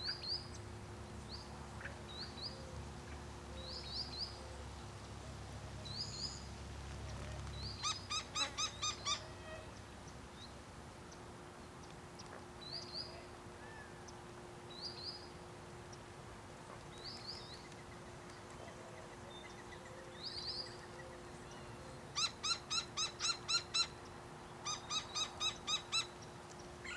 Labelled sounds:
Gila Woodpecker (Melanerpes uropygialis)